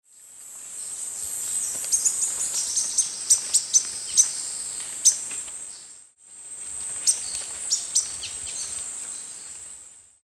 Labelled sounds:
Guira Tanager (Hemithraupis guira)
- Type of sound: calls
- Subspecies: guirina
- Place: Pichincha: Pedro Vicente de Maldonado, Ecuador
- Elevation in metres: 500